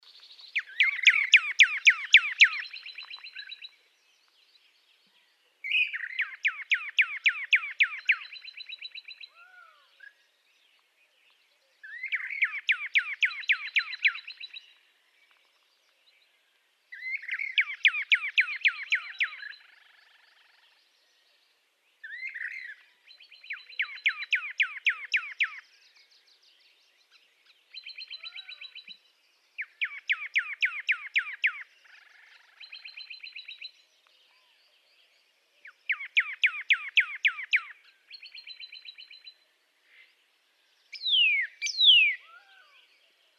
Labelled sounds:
Pyrrhuloxia (Cardinalis sinuatus)
- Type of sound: song
- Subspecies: sinuatus
- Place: Portal, Arizona, United States
- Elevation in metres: 1400
- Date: 2015-06-01 04:54